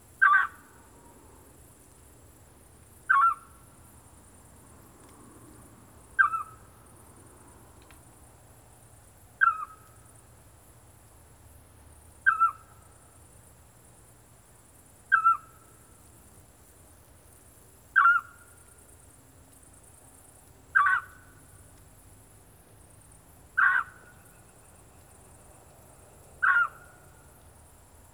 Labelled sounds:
Eurasian Scops Owl (Otus scops)